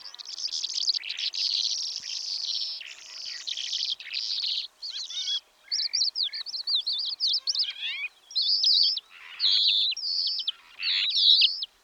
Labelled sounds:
Calandra Lark (Melanocorypha calandra)
- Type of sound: imitation, song, mimicry/imitation
- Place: Campo de Belchite (near Codo), Zaragoza, Aragon, Spain
- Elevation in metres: 260
- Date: 2022-05-17 20:00